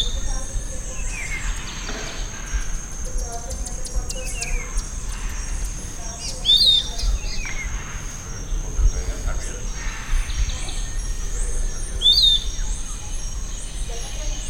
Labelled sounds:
Piratic Flycatcher (Legatus leucophaius)
- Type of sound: call